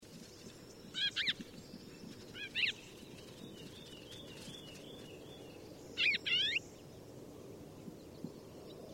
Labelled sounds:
Crested Lark (Galerida cristata)
- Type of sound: flight call
- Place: Estaràs, La Segarra, Catalunya, Spain
- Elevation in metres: 600
- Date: 2022-04-03 10:00